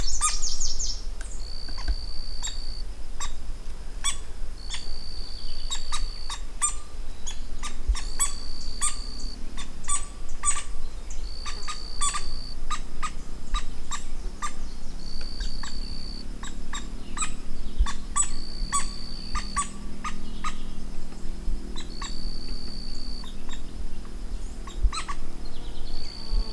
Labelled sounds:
Guayaquil Woodpecker (Campephilus gayaquilensis)
- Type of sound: call
- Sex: male
- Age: adult
- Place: Distrito Metropolitano de Quito, Pichincha, Parroquia Nanegalito, Nueva Granada, Hacienda Los Yumbos, Ecuador
- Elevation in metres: 1600
- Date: 2023-09-23 08:33